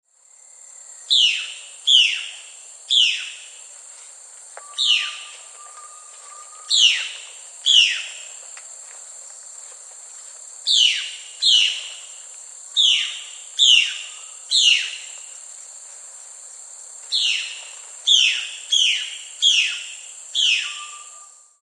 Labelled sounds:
Violaceous Jay (Cyanocorax violaceus)
- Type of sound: call
- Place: Peru Explorer's Inn, Tambopata, Peru
- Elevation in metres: 100
- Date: 2007-02-26 16:00